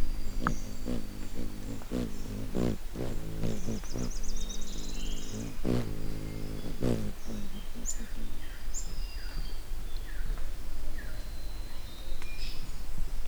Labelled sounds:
Stripe-throated Hermit (Phaethornis striigularis)
- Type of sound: call
- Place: Distrito Metropolitano de Quito, Pichincha, Parroquia Nanegalito, Nueva Granada, Hacienda Los Yumbos, Ecuador
- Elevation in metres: 1600
- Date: 2023-09-10 06:27